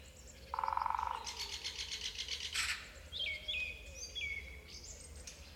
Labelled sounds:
Great Spotted Woodpecker (Dendrocopos major)
- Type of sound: drumming, song
- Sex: male
- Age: adult
- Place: Saint-Savinien, Charente-Maritime, Nouvelle-Aquitaine, France
- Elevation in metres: 10
- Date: 2021-01-17